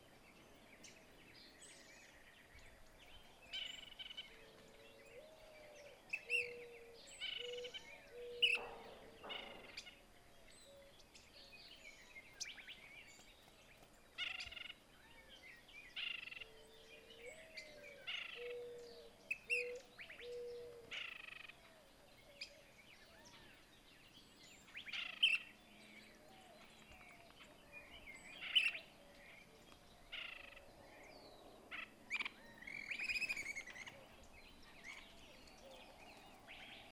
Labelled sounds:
Ash-throated Flycatcher (Myiarchus cinerascens)
- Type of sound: call